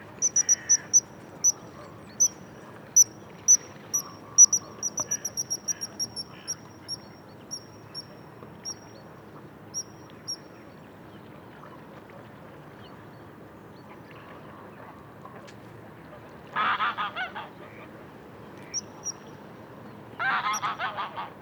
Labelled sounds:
Common Kingfisher (Alcedo atthis)
- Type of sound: call
- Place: Great Britain (near Beningbrough), North Yorkshire, England, United Kingdom
- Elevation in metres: 10
- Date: 2021-11-14 07:00